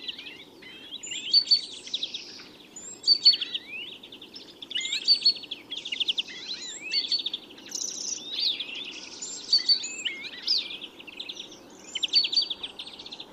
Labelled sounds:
European Greenfinch (Chloris chloris)
- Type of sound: call